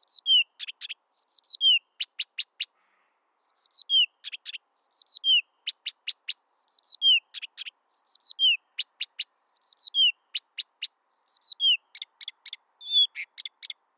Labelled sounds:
Blyth's Reed Warbler (Acrocephalus dumetorum)
- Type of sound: song